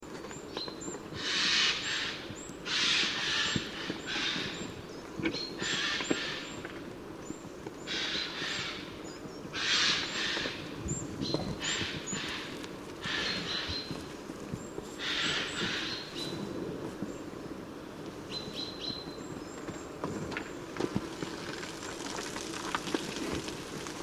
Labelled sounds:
Eurasian Jay (Garrulus glandarius)
- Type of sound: call
- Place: Brénod, Ain, Auvergne-Rhône-Alpes, France
- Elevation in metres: 950
- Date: 2018-10-13 10:30